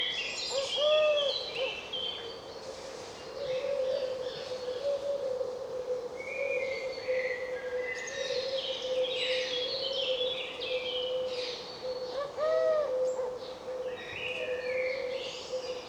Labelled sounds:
Eurasian Collared Dove (Streptopelia decaocto)
- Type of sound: aberrant, song
- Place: Le Chesnay, Yvelines, Île-de-France, France
- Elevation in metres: 130
- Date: 2020-06-01 07:00